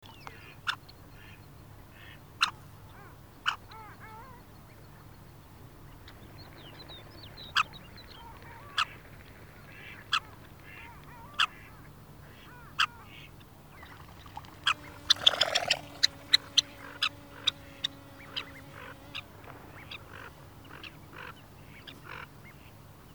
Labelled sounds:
Red-necked Phalarope (Phalaropus lobatus)
- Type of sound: call
- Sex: female
- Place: Northeast, Iceland
- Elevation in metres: 280
- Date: 1996-06-09